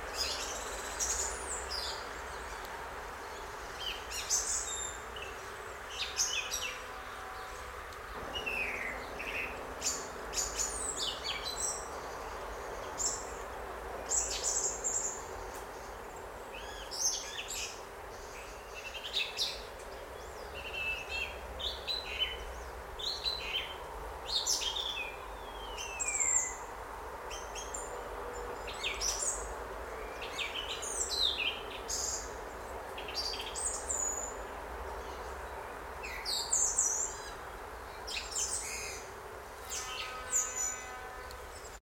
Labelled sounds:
Song Thrush (Turdus philomelos)
- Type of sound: song